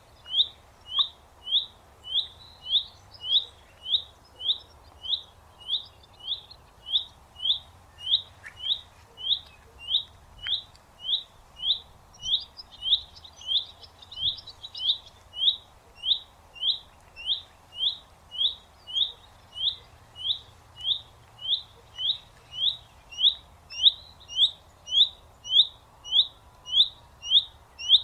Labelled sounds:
Common Redstart (Phoenicurus phoenicurus)